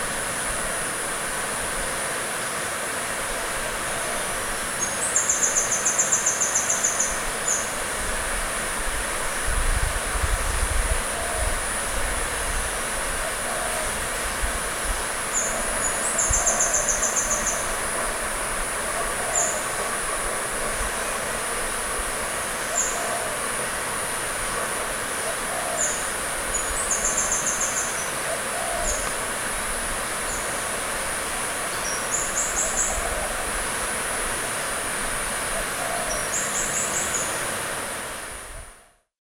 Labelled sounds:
Plain Flowerpecker (Dicaeum minullum)
- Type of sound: song